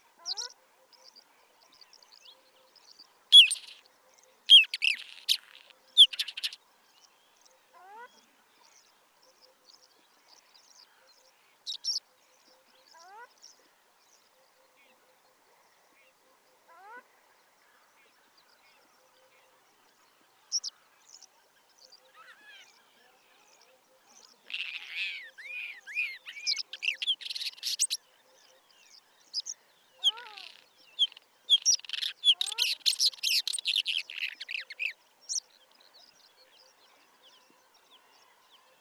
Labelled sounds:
Isabelline Wheatear (Oenanthe isabellina)
- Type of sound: song